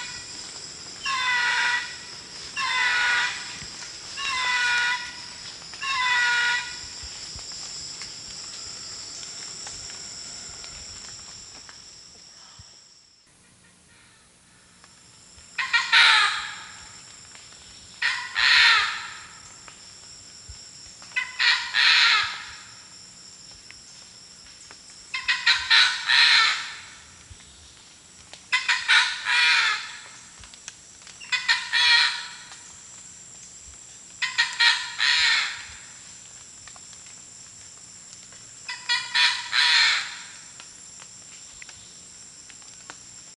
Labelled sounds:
Red-throated Caracara (Ibycter americanus)
- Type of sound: call